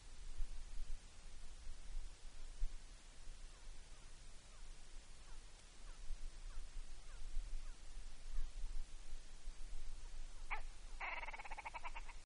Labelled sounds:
Willow Ptarmigan (Lagopus lagopus)